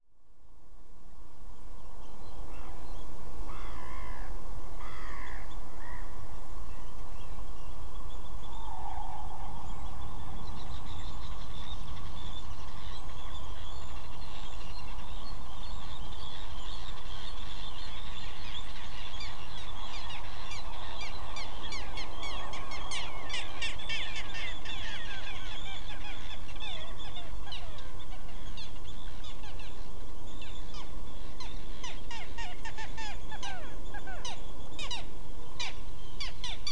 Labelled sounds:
Little Gull (Hydrocoloeus minutus)
- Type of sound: call, flight call
- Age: adult
- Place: Robertsfors Ö, Robertsfors Municipality, Västerbottens län, Sweden
- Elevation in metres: 0
- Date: 2022-07-10 21:30